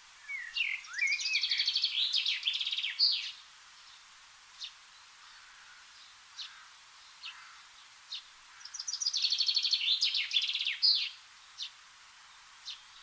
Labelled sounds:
Common Chaffinch (Fringilla coelebs)
- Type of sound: song